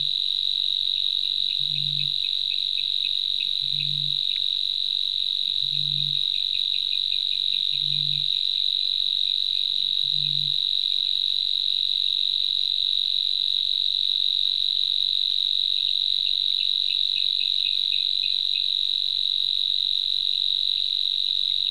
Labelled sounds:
Savi's Warbler (Locustella luscinioides)
- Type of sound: song